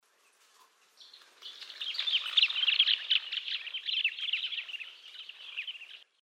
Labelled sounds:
Grey Silky-flycatcher (Ptiliogonys cinereus)
- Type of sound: call
- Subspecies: otofuscus
- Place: Arroyo La Aduana, Álamos, Sonora, Mexico
- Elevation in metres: 600
- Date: 2016-03-20 10:41
- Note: flock taking off from a fruiting fig tree on the approach of a raptor; wintering group (erratic/rare here)